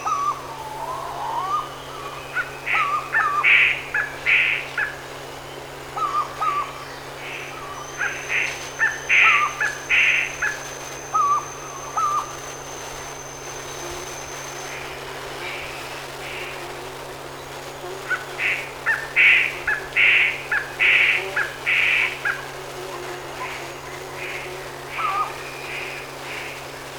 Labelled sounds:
Grey Antbird (Cercomacra cinerascens)
- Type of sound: song